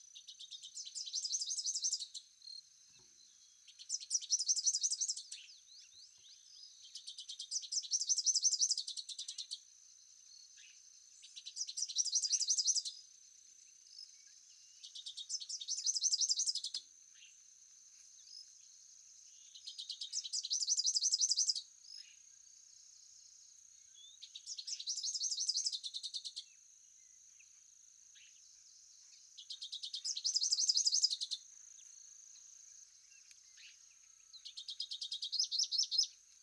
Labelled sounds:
Rufous-capped Warbler (Basileuterus rufifrons)
- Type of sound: song
- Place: San Pablo Etla, San Pablo Etla, Oaxaca, Mexico
- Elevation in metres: 1600
- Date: 2022-07-20 08:49